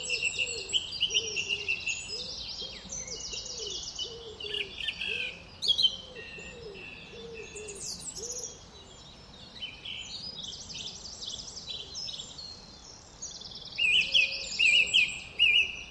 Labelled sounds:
Song Thrush (Turdus philomelos)
- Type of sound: song